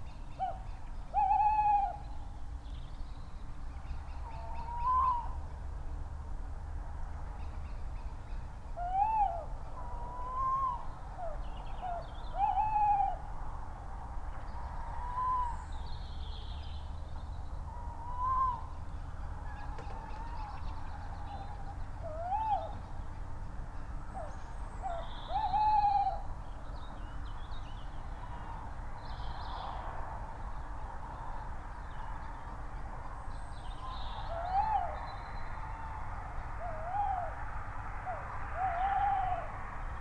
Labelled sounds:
Tawny Owl (Strix aluco)